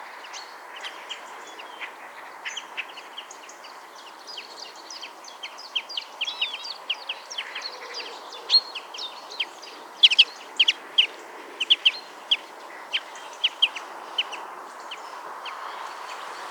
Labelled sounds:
Common Chaffinch (Fringilla coelebs)
- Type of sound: flight call, migration call
- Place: Trappes, Yvelines, Île-de-France, France
- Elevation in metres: 160
- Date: 2017-09-16 07:30